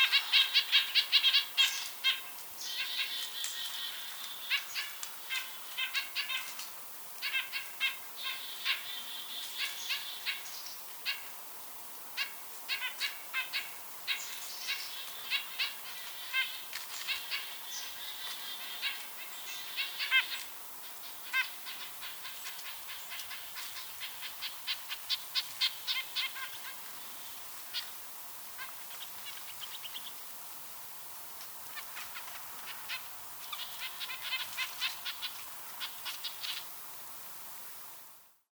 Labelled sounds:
Red-breasted Nuthatch (Sitta canadensis)
- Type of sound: call